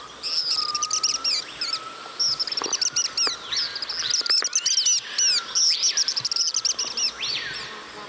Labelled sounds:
Lesser Swallow-tailed Swift (Panyptila cayennensis)
- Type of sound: flight call
- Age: adult
- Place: Roura, Eskol, French Guiana
- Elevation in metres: 50
- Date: 2022-11-05 09:15